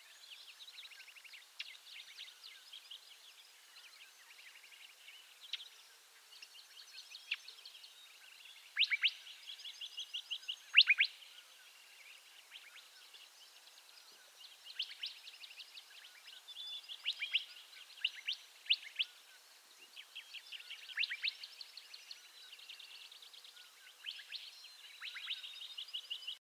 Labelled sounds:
Curve-billed Thrasher (Toxostoma curvirostre)
- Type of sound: call